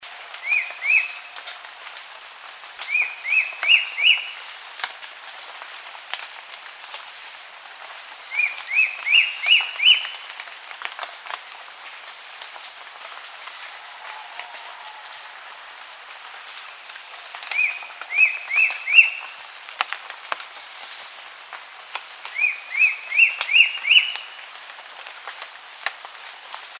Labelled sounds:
Wing-banded Antbird (Myrmornis torquata)
- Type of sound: song
- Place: Rio Grande, Sierra de Imataca, Bolívar, Venezuela
- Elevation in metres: 280
- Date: 2002-05-09 07:00